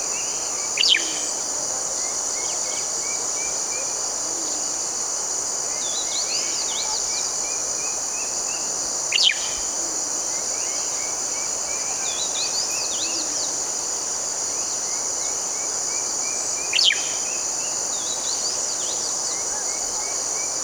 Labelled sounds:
Philippine Eagle (Pithecophaga jefferyi)
- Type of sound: call